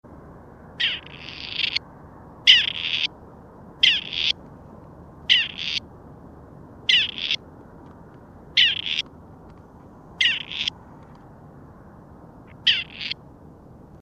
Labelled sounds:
Grey Partridge (Perdix perdix)
- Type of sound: song
- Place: Lampertheim, Hessen, Germany
- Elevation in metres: 90
- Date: 2010-04-02 20:50